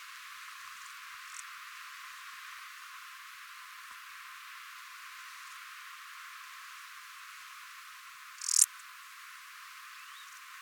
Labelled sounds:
Stal's Saddle Bush-cricket (Lluciapomaresius stalii)
- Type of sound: calling song